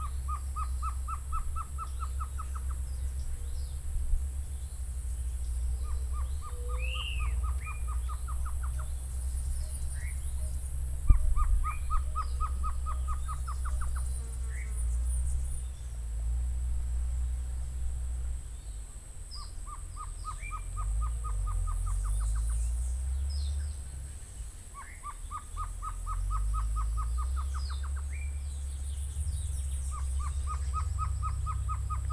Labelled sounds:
Great Antshrike (Taraba major)
- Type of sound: song
- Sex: male
- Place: San Francisco Nature Reserve, Torti, Panama
- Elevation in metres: 320
- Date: 2017-06-06 08:16
- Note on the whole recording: A long series of songs by this male Great Antshrike. In addition, he sang 6 songs before I got to him and started recording. Only a few (e.g., 1:53, 2:12, 2:37) ended in snarls